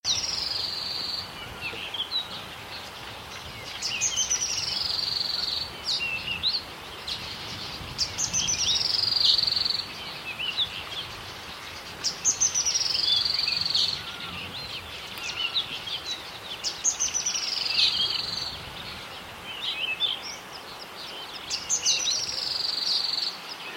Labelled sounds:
Namaqua Warbler (Phragmacia substriata)
- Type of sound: call
- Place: Cradock, Stormberg District, Eastern Cape, South Africa
- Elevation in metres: 800
- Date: 2015-10-24 06:30
- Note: Bird seen calling from a reed bed beside a river in the early morning